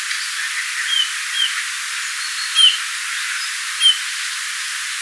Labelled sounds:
Eurasian Bullfinch (Pyrrhula pyrrhula)
- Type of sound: flight call
- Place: Amersfoort, Amersfoort, Utrecht, Netherlands
- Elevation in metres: 10
- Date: 2017-10-14 08:30